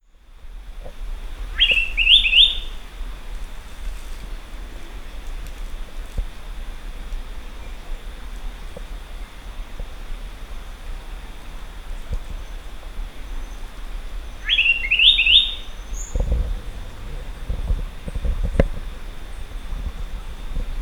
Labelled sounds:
Helmeted Manakin (Antilophia galeata)
- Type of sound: song
- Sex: male
- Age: adult
- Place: Fazenda Água Limpa, Brasilia, Distrito Federal, Brazil
- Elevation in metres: 1100
- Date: 2019-12-29 16:00